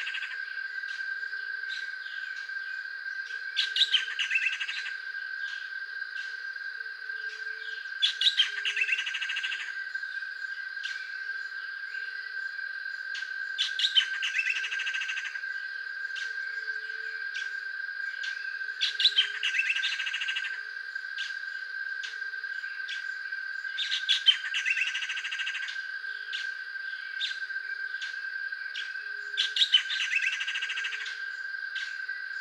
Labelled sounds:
Black-headed Saltator (Saltator atriceps)
- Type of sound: dawn song